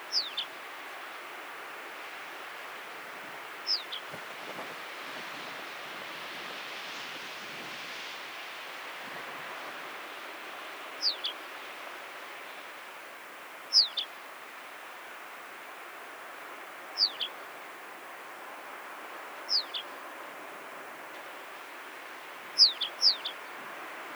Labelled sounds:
New Zealand Pipit (Anthus novaeseelandiae)
- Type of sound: song